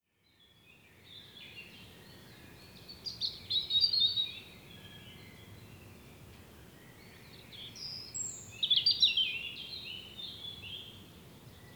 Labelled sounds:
European Robin (Erithacus rubecula)
- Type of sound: song
- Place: Naturpark Stromberg-Heuchelberg, Baden-Württemberg, Germany
- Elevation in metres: 400
- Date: 2020-05-16 18:20
- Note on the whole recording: Unattended recording from frequently used forest track in mixed forest. Equipment: Sony PCM-D100. Extract of XC640516 . Not exact location